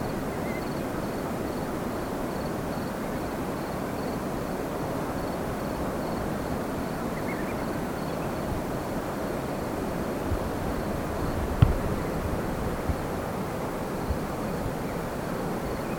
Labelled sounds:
Barolo Shearwater (Puffinus baroli)
- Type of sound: call, song
- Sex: female, male
- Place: Icod (near Icod de los Vinos), Santa Cruz de Tenerife, Canarias, Spain
- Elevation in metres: 110
- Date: 2023-02-23 20:32
- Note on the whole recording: From this location you can hear the shearwaters when the fly near their cliffs on moonless nights. There is no way you can get closer (believe me, I've tried), so I have no problem sharing the exact location. You can park on this exact spot and have a listen to these awesome sounds